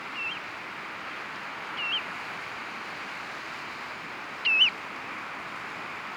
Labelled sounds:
Common Ringed Plover (Charadrius hiaticula)
- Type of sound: nocturnal flight call
- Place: Île-de-Sein, Finistère, Bretagne, France
- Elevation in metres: 0
- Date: 2019-10-09 01:00